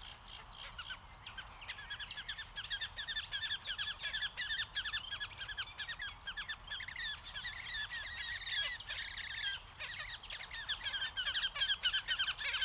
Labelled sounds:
Horned Grebe (Podiceps auritus)